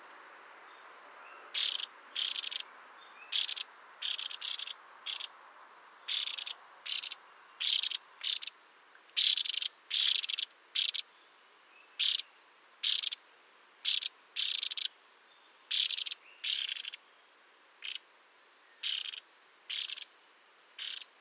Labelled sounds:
Grey-throated Babbler (Stachyris nigriceps)
- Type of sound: call
- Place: Doi Inthanon National Park, Chiang Mai, Thailand
- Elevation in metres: 1600
- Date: 2015-02-21 09:30
- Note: agitated bird at nest